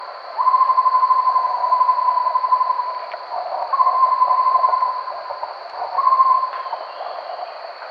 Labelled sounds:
Asian Barred Owlet (Glaucidium cuculoides)
- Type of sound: song
- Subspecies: persimile
- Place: Jianfengling, Hainan, China
- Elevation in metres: 950
- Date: 2018-12-02 17:00